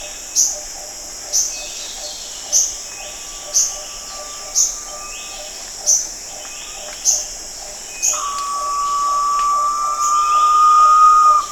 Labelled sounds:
Black-crowned Pitta (Erythropitta ussheri)
- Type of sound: song